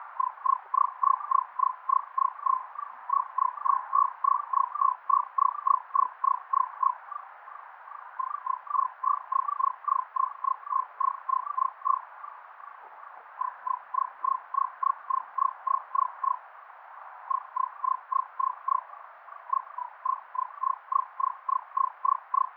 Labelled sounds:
Egyptian Nightjar (Caprimulgus aegyptius)
- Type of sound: song
- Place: Northern Dead Sea, Israel
- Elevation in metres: -350
- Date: 2018-04-16 02:00
- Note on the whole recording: 2 Individuals singing